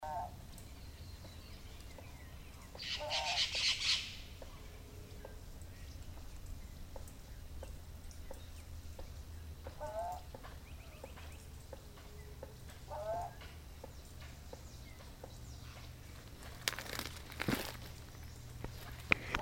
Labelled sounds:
Turquoise-browed Motmot (Eumomota superciliosa)
- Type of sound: call
- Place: La Venta del Sur, Francisco Morazán, Honduras
- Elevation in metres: 750
- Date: 2016-04-02 08:00